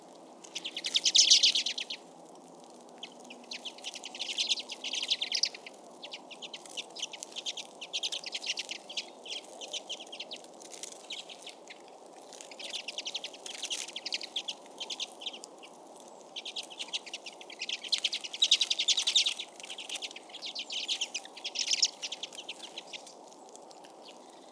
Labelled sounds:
Common Redpoll (Acanthis flammea)
- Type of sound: call
- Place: Villanäs, Umeå, Västerbottens län, Sweden
- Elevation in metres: 0
- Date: 2018-01-04 09:00
- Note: A group of c. 30 birds feeding on grey alder buds. Ca -5 degrees C